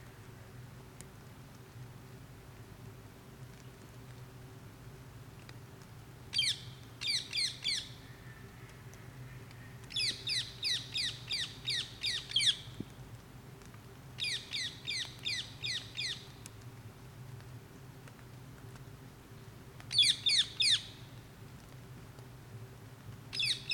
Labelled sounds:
Rose-ringed Parakeet (Psittacula krameri)